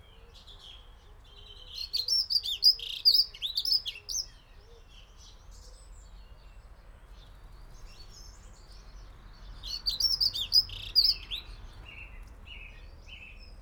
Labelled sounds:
Dunnock (Prunella modularis)
- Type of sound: song
- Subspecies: occidentalis
- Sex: male
- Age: adult
- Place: Ryedale District (near Helperthorpe), North Yorkshire, England, United Kingdom
- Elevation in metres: 80
- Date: 2023-02-06 08:13